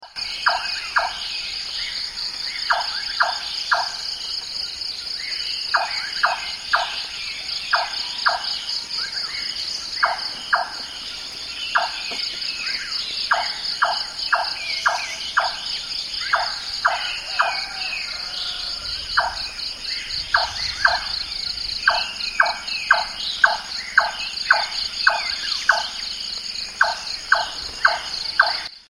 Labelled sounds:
Large-tailed Nightjar (Caprimulgus macrurus)
- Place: Near Sabang, Palawan, Philippines
- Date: 2009-04-25 19:30